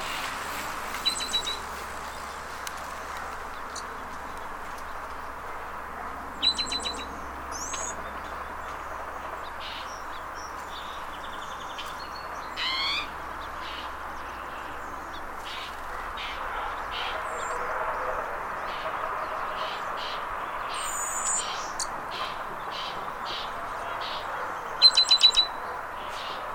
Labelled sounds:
Spotted Towhee (Pipilo maculatus)
- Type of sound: 2 adults in close proximity Recorded on a Marantz PMD661 recorder using a Sennheiser ME66 microphone. playback-used:no